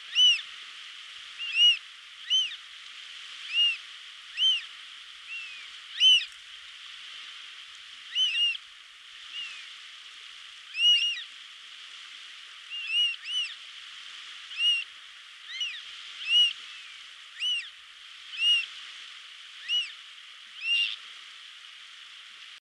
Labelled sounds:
American Oystercatcher (Haematopus palliatus)
- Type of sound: alarm call